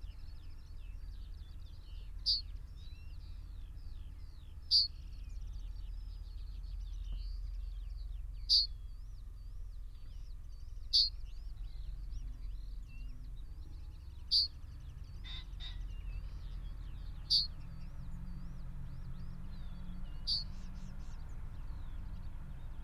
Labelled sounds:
Yellowhammer (Emberiza citrinella)
- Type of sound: call